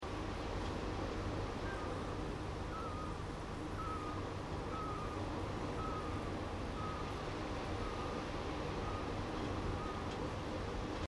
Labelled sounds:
Great Spotted Cuckoo (Clamator glandarius)
- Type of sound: call, flight call, nocturnal flight call
- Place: Premià de Mar, Spain
- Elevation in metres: 0
- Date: 2021-03-11 03:00